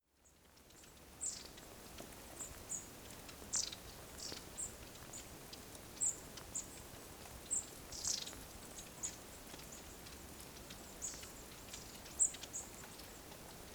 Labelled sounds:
Long-tailed Tit (Aegithalos caudatus)
- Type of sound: call
- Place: Naturpark Stromberg-Heuchelberg, Baden-Württemberg, Germany
- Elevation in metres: 360
- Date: 2017-02-10 16:30
- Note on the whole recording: Foraging. Deciduous forest